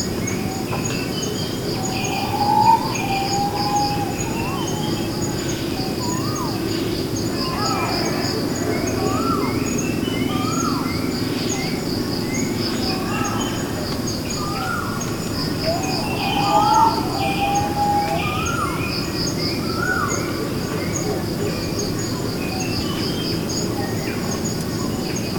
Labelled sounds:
Philippine Pitta (Erythropitta erythrogaster)
- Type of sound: song
- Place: Tawi-Tawi, Sulu Archipelago, Philippines
- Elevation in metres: 2
- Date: 1998-01-03
- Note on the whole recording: bird calling from near forest floor of degraded forest just onshore from Balimbing. Disturbing background noise from outboard motors